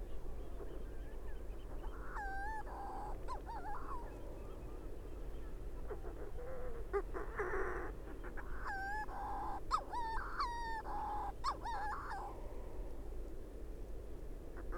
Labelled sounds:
Manx Shearwater (Puffinus puffinus)